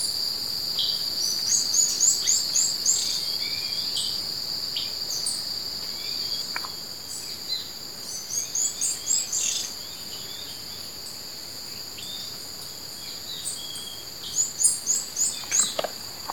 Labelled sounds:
Spectacled Bristle Tyrant (Pogonotriccus orbitalis)
- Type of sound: song
- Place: Reserva Natural La Isla Escondida, Orito, Putumayo, Colombia
- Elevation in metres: 850
- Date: 2020-02-13 10:04